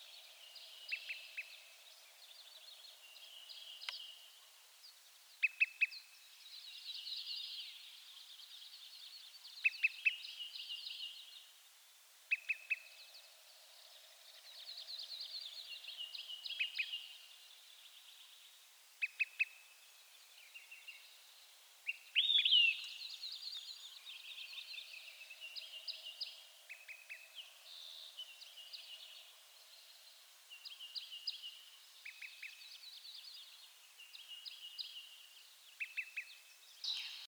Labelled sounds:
Olive-sided Flycatcher (Contopus cooperi)